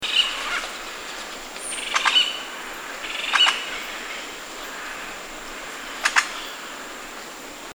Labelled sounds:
Green Oropendola (Psarocolius viridis)
- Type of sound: chamado
- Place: Abunã - Transecto 09 - ME, Porto Velho-RO, Rondônia, Brazil
- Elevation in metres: 140
- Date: 2015-11-04 10:00